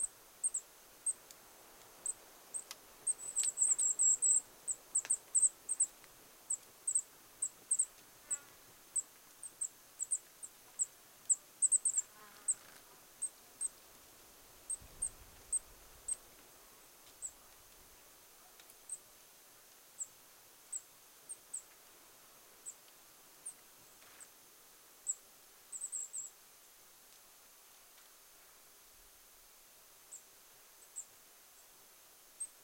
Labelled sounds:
Golden-crowned Kinglet (Regulus satrapa)
- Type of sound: call